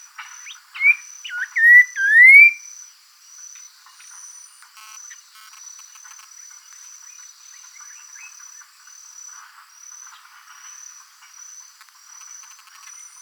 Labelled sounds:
Tanzanian Illadopsis (Illadopsis distans)